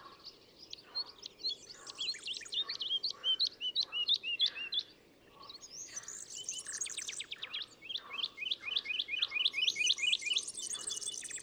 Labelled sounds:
Woodlark (Lullula arborea)
- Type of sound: song